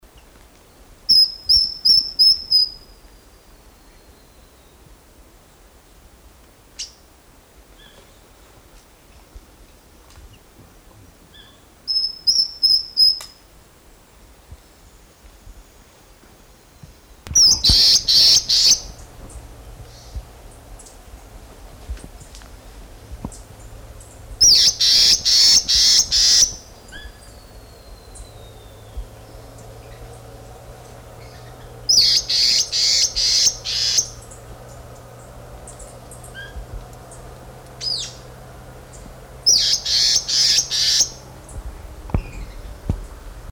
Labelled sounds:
Rufous-tailed Antbird (Drymophila genei)
- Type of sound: call, song
- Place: Itatiaia National Park. Agulhas Negras road, Brazil
- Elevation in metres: 2100
- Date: 1997-05-07 09:00
- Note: Montane forest. One ST3 call at 0:38